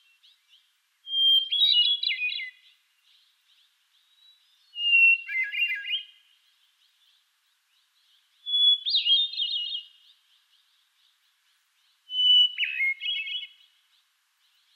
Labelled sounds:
Hermit Thrush (Catharus guttatus)